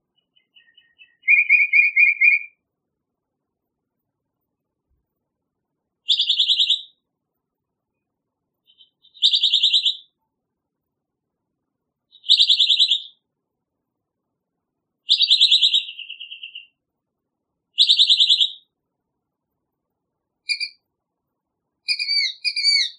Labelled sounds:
Northern Mockingbird (Mimus polyglottos)
- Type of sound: call